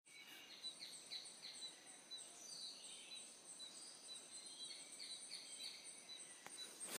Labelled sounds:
Western Woodhaunter (Automolus virgatus)
- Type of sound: call, song
- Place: La Fortuna, San Carlos, Alajuela, Costa Rica
- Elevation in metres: 600
- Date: 2016-04-01 16:00